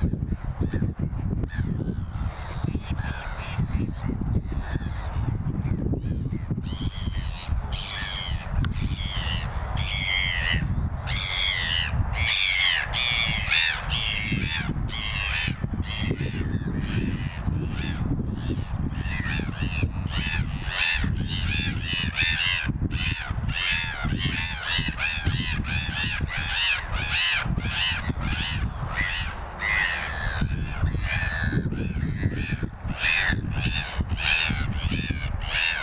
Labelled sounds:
Grey-headed Gull (Chroicocephalus cirrocephalus)
- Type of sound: call